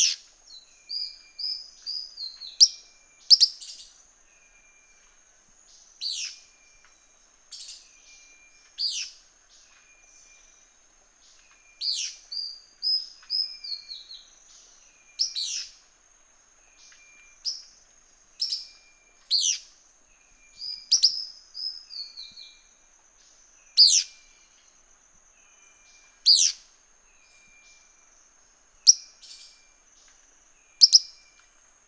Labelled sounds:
Esmeraldas Antbird (Sipia nigricauda)